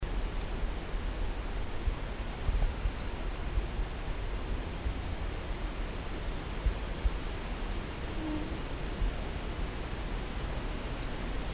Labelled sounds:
Hooded Warbler (Setophaga citrina)
- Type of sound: call
- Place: Glassboro, NJ, United States
- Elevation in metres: 20
- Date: 2005-05-23